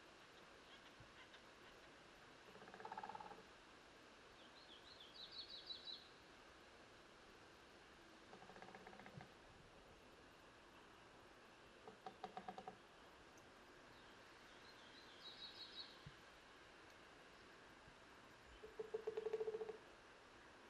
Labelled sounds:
Acorn Woodpecker (Melanerpes formicivorus)